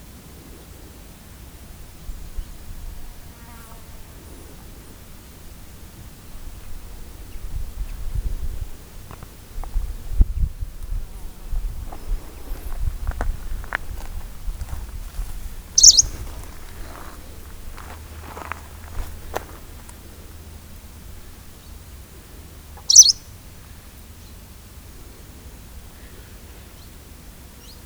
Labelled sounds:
Green Warbler (Phylloscopus nitidus)
- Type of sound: call